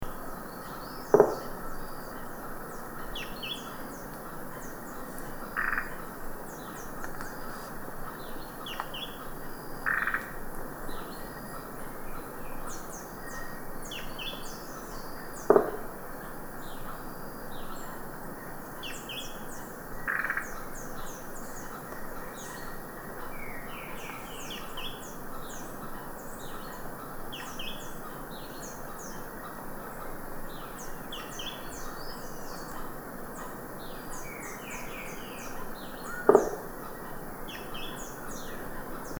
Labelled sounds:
Robust Woodpecker (Campephilus robustus)
- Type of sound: tamborilar
- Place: Trilha do Tanque Grande, Brazil
- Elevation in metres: 1280
- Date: 2019-10-21 06:35